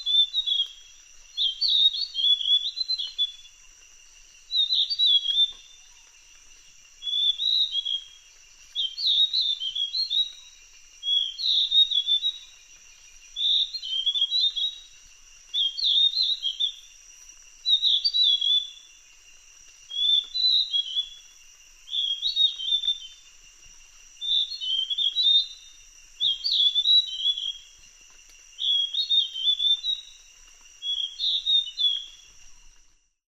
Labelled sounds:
Forest Robin (Stiphrornis erythrothorax)
- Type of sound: song